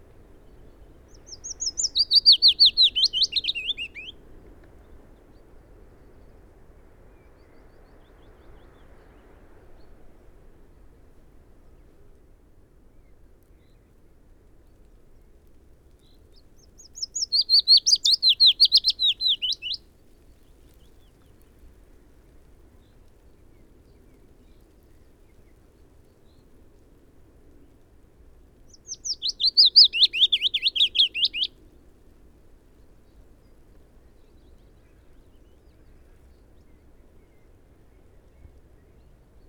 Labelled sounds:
Willow Warbler (Phylloscopus trochilus)
- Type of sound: song